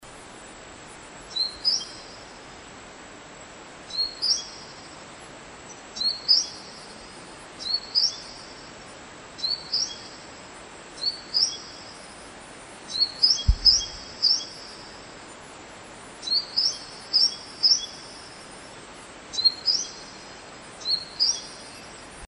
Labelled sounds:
Javan Sunbird (Aethopyga mystacalis)
- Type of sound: call
- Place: Carita, West Java, Indonesia
- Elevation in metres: 150
- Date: 2009-11-18 09:22
- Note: Aka Javan Sunbird